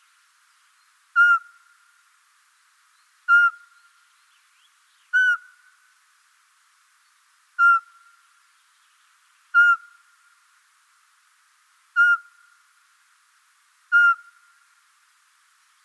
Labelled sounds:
Eurasian Pygmy Owl (Glaucidium passerinum)
- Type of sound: song